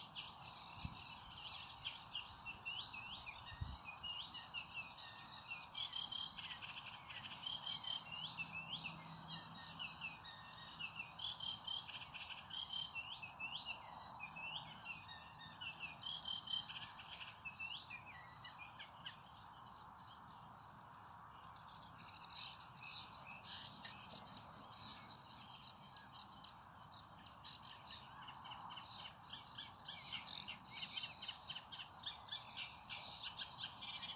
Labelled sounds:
Eurasian Reed Warbler (Acrocephalus scirpaceus)
- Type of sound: song